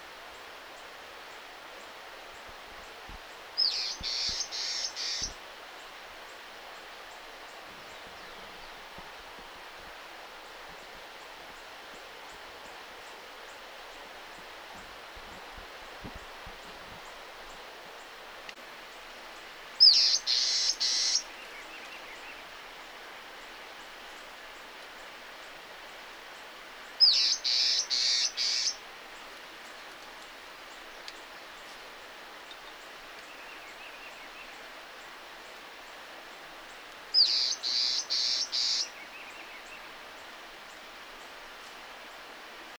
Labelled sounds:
Rufous-tailed Antbird (Drymophila genei)
- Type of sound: song